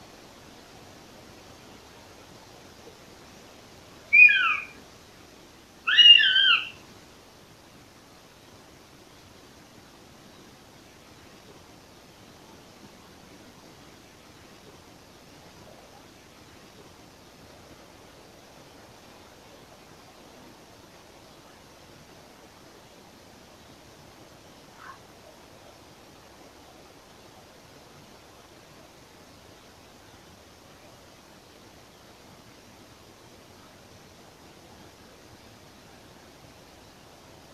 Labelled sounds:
Northern Goshawk (Accipiter gentilis)
- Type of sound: begging call